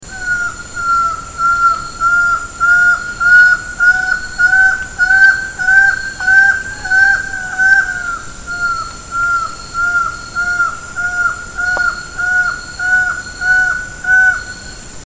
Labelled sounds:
Slaty-backed Forest Falcon (Micrastur mirandollei)
- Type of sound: song
- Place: Playa de Oro, Esmeraldas, Ecuador
- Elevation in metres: 150
- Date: 2010-07-30 11:00
- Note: Natural vocalization, before playback was commenced. Juvenile. Bird was seen and photographed; the first fully confirmed record for NW-Ecuador